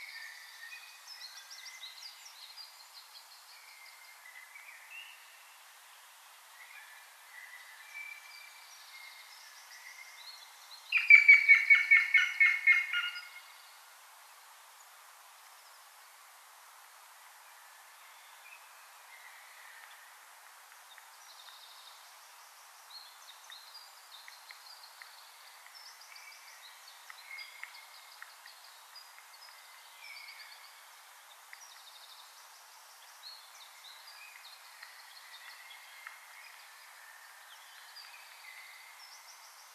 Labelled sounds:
Grey-headed Woodpecker (Picus canus)